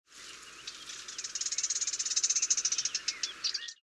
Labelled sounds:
Subalpine Warbler (Sylvia cantillans)
- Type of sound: chatter
- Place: Le Chaffaut-Saint-Jurson, Alpes-de-Haute-Provence, Provence-Alpes-Côte d'Azur, France
- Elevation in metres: 550
- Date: 2011-05-16